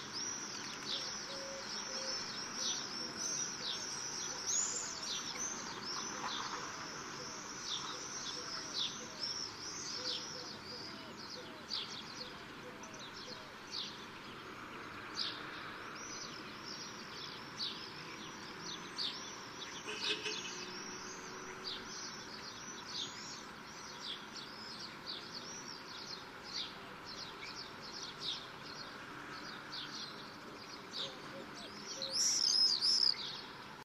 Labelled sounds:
Common Swift (Apus apus)
- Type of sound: flight call